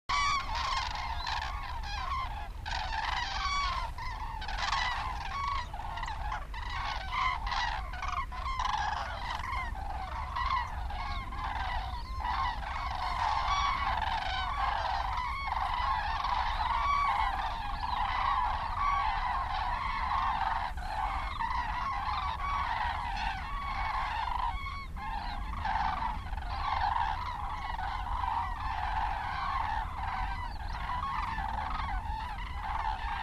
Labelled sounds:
Common Crane (Grus grus)
- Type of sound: flight call
- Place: Dahme-Spreewald (near Heidesee), Brandenburg, Germany
- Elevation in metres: 30
- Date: 2014-10-26 14:34